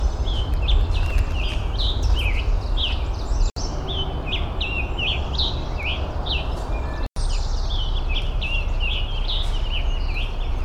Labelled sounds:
Scarlet Tanager (Piranga olivacea)
- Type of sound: song
- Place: Haldimand (near York), Haldimand County, Ontario, Canada
- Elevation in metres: 170
- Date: 2016-05-11 8:15
- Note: Recorded by John. 3 excerpts of Scarlet Tanager song from a longer recording